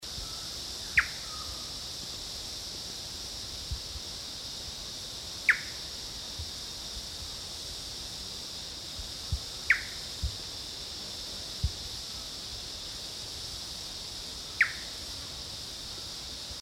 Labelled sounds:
Puff-backed Honeyeater (Meliphaga aruensis)
- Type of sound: call
- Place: Varirata National Park, National Capital District, Papua New Guinea
- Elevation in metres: 750
- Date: 2006-12-31 12:00
- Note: Seen (for what it's worth). Ref.: NK (B 142-146)